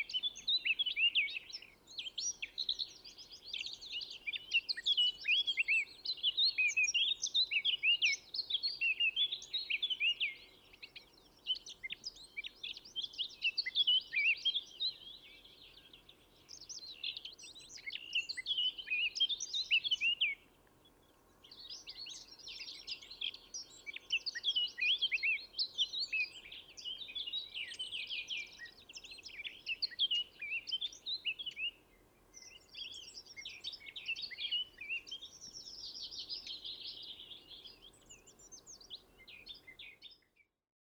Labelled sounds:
Eurasian Blackcap (Sylvia atricapilla)
- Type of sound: song